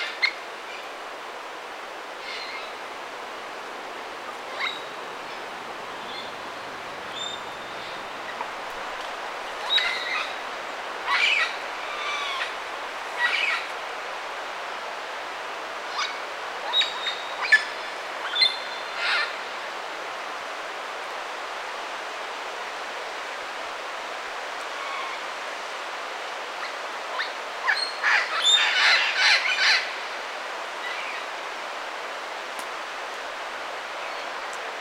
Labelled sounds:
Lilac-crowned Amazon (Amazona finschi)
- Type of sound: call